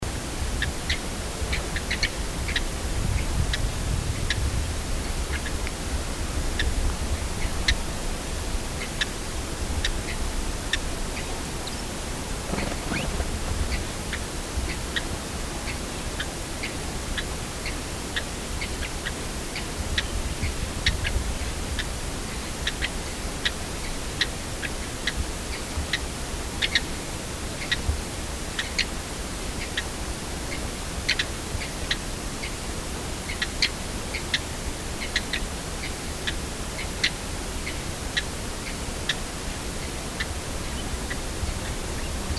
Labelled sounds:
Monte Yellow Finch (Sicalis mendozae)
- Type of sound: contact call at dusk
- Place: Salta: Los Colorados (5), PN Cardones, Argentina
- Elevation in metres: 2800
- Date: 2019-11-16 19:53
- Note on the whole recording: Nacho Areta id